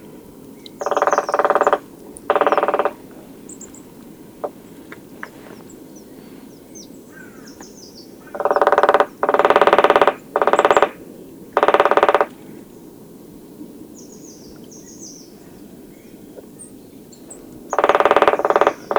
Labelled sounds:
Lesser Spotted Woodpecker (Dryobates minor)
- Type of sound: drumming